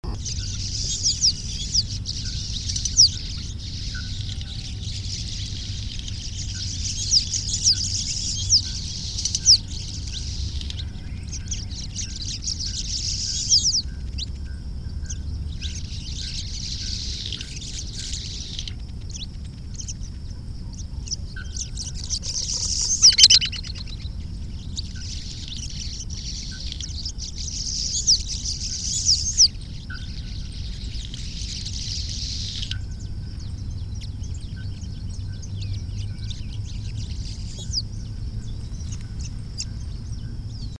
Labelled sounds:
Blue-and-white Swallow (Pygochelidon cyanoleuca)
- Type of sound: song
- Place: Reserva Volta Velha, Itapoá, SC, Brazil
- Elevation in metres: 0
- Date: 2002-08-29 11:09
- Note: Grounds of pousada and adjacent fazenda in cleared area in restinga forest - natural calls of a flock of about 20 birds perched in a 25m tall tree